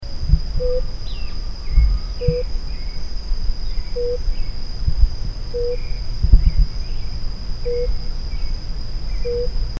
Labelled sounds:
Blue Ground Dove (Claravis pretiosa)
- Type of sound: song
- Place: Três Lagoas, Mato Grosso do Sul, Brazil
- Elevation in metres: 320
- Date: 2012-11-27 06:30
- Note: Casa da Floresta - FNJV 29687